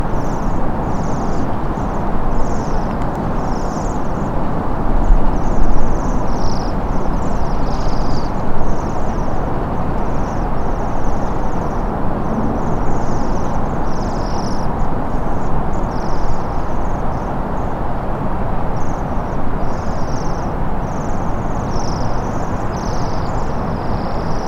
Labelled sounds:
Bohemian Waxwing (Bombycilla garrulus)
- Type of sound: song
- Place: Colby College, Waterville, Kennebec County, Maine, United States
- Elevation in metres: 70
- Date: 2018-12-29 13:03
- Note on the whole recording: Recorded at a range of about 40 meters in windy conditions while the birds were perched at the tops of beech trees. Recorded with a Sony PCM-M10 recorder and a Sennheiser ME67 microphone with the low-cut filter accidentally turned off. There were a lot of trees with berries in the area but the birds weren't feeding on any at the time of the recording. Edits to the file: trimmed